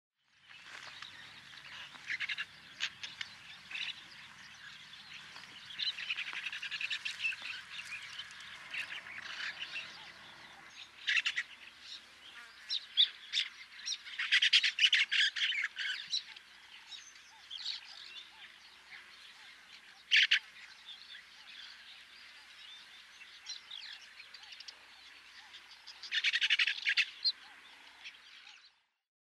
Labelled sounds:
White-crowned Starling (Lamprotornis albicapillus)
- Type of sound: call
- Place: Liben plain, Ethiopia
- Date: 2015-12-13 11:00